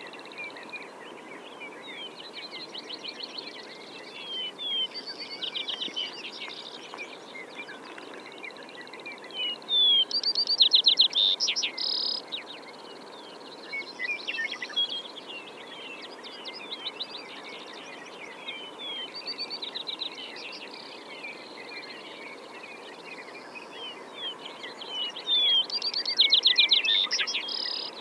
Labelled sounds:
Vesper Sparrow (Pooecetes gramineus)
- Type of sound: song